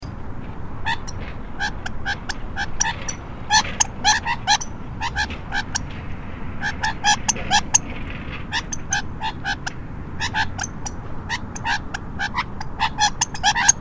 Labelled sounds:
Gambel's Quail (Callipepla gambelii)
- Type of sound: call
- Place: Greasewood County Park, Tucson, Pima County, Arizona, United States
- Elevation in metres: 750
- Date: 2014-01-04 14:52
- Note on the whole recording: Alarm calls from pair of birds separated from their main covey hiding in isolated shrub. They seemed unwilling to leave the bush while I was hunkered down close to it making the recording. Habitat is Sonoran desert scrubland